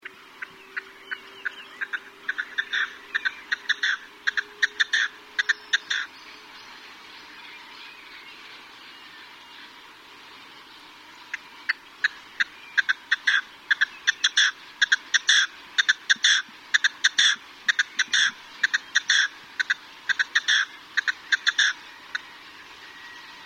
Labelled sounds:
Red-legged Partridge (Alectoris rufa)
- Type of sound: song
- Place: Bellaguarda, Les Garrigues, Catalunya, Spain
- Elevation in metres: 650
- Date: 2016-03-22 07:41